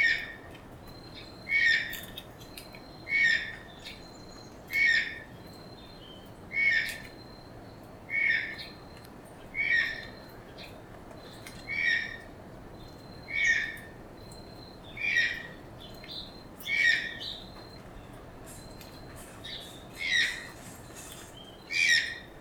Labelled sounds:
Channel-billed Toucan (Ramphastos vitellinus)
- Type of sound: song